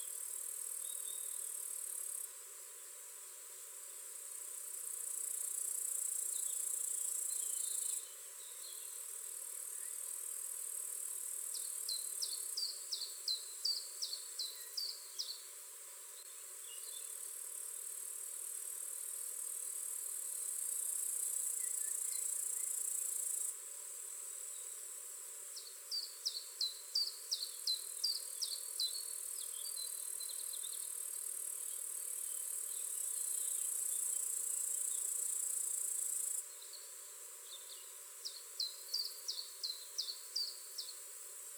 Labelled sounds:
Common Chiffchaff (Phylloscopus collybita)